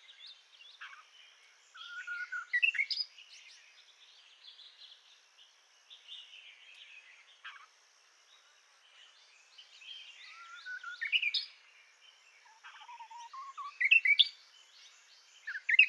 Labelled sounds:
Manchurian Bush Warbler (Horornis canturians)
- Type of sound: song